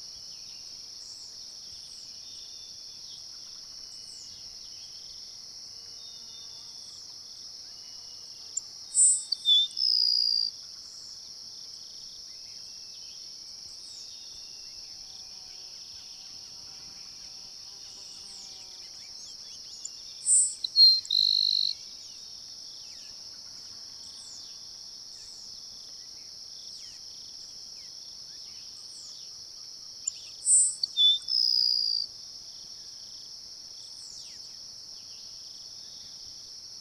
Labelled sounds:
Grassland Sparrow (Ammodramus humeralis)
- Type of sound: song